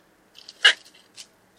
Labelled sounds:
Hooded Crow (Corvus cornix)
- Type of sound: subsong, surprise sound
- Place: Berlin-Kreuzberg, Germany
- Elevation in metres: 40
- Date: 2022-08-17 08:23